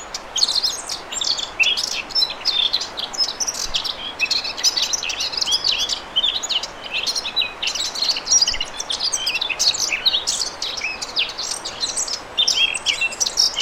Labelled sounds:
Eurasian Blackcap (Sylvia atricapilla)